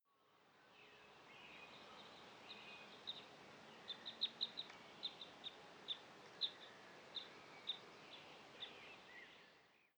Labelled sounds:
Red Crossbill (Loxia curvirostra)
- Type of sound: flight call
- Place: Arnhem, Arnhem, Gelderland, Netherlands
- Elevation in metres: 10
- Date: 2017-06-05 05:49